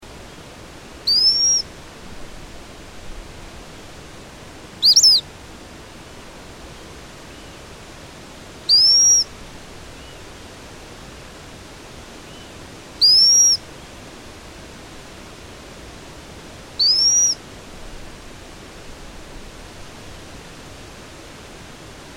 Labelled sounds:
Patagonian Tyrant (Colorhamphus parvirostris)
- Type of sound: song
- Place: Reserva Nacional Altos de Lircay, VII Region., Chile
- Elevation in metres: 1200
- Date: 2011-11-10 08:00
- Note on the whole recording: natural vocalization; song from a bird singing along a loud stream